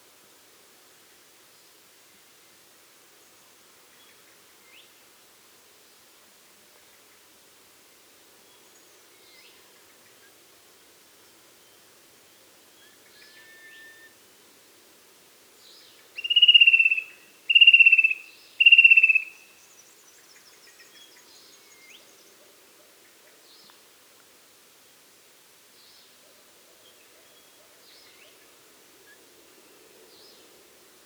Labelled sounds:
Fan-tailed Cuckoo (Cacomantis flabelliformis)
- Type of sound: song